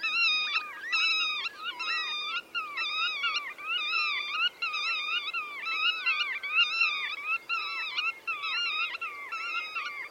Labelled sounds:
Black-tailed Godwit (Limosa limosa)
- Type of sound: song